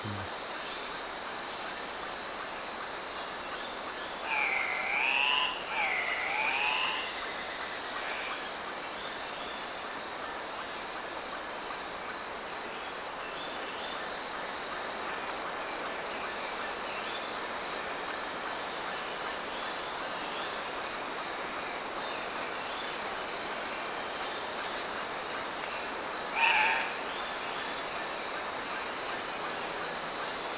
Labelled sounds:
Andean Cock-of-the-rock (Rupicola peruvianus)
- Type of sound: call, song
- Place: Alto Bonito, Cañón del río Barbas, Vereda Cruces, Filandia, Quindío, Colombia
- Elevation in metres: 1850
- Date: 2009-03-21 06:00
- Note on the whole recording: OHM055A1854